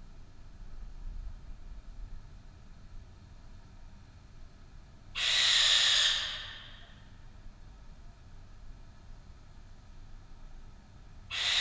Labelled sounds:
Western Barn Owl (Tyto alba)
- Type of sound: call